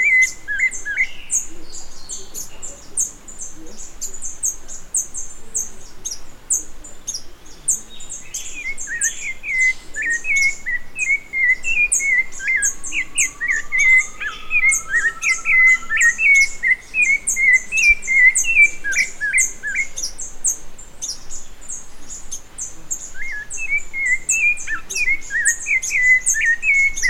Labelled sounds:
Rufous-bellied Thrush (Turdus rufiventris)
- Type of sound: song